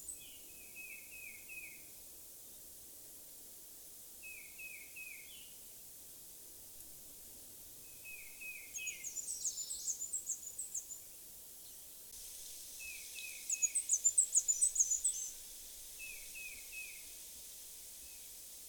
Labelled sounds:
Black-and-white Warbler (Mniotilta varia)
- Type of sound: song